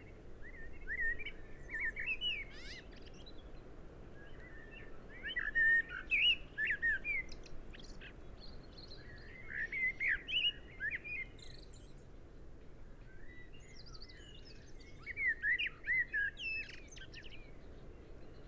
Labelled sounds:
Common Blackbird (Turdus merula)
- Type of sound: song